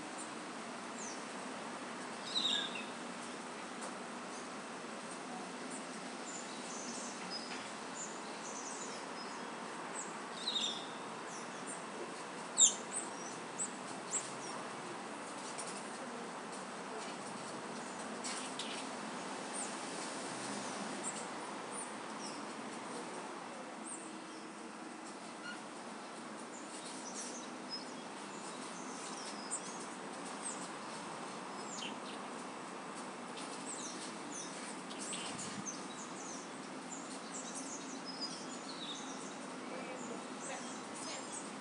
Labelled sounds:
Boat-billed Flycatcher (Megarynchus pitangua)
- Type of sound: call